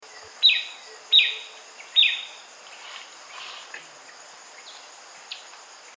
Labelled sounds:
Red-tailed Greenbul (Criniger calurus)
- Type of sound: call
- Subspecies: verreauxi
- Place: Kakum NP (walkway), Ghana
- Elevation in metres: 220
- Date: 2016-04-06